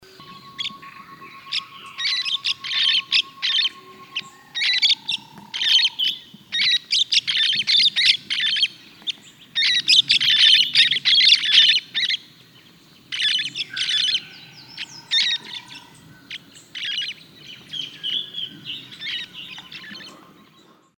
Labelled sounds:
Pileated Parrot (Pionopsitta pileata)
- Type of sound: flight call
- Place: Intervales State Park. Carmo road, Brazil
- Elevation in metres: 800
- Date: 2003-10-08 06:58
- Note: Montane forest. Two birds